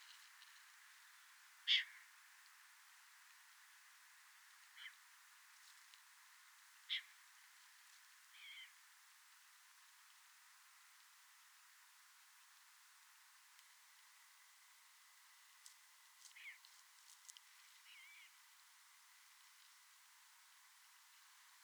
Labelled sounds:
Short-eared Owl (Asio flammeus)